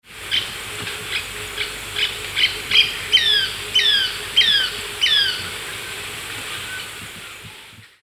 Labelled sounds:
Ochre-bellied Flycatcher (Mionectes oleagineus)
- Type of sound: call
- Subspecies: oleagineus
- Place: Napo: Campococha area, Ecuador
- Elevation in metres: 640
- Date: 1995-12-24 11:45